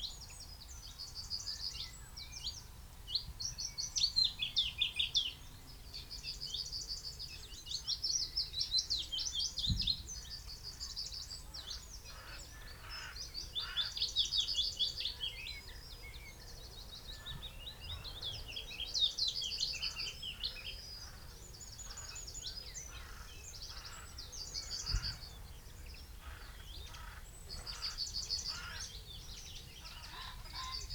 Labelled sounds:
Willow Warbler (Phylloscopus trochilus)